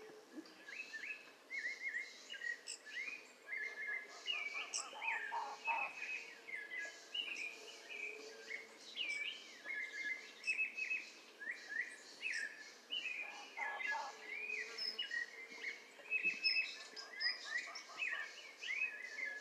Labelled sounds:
White-throated Thrush (Turdus assimilis)
- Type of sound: song